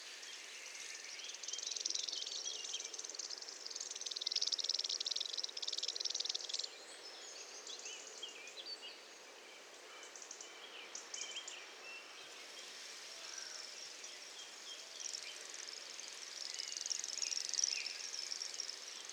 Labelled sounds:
Common Grasshopper Warbler (Locustella naevia)
- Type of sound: subsong
- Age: juvenile
- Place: Gif-sur-Yvette, Essonne, Île-de-France, France
- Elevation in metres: 70
- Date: 2020-07-26 06:00